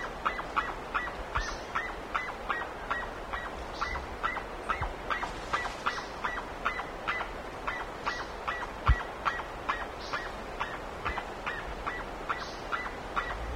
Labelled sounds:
Cauca Guan (Penelope perspicax)
- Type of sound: call